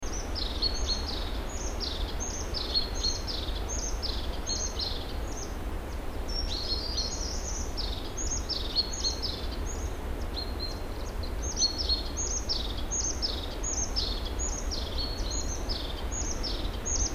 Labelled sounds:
European Crested Tit (Lophophanes cristatus)
- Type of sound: song
- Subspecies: abadiei
- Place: La Teste-de-Buch, Gironde, Aquitaine, France
- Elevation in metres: 40
- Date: 2014-02-19 11:00
- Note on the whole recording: Pine forest at top of sand dune above the ocean. Noise of the waves below. The bird was perched on low bush close to the track, feeding along small branches. Then, it joined a second bird at a dead treetrunk with a hole, and both birds were flying around it. Probably the future nest-site. One of the bird perched sometimes at the entrance, looking inside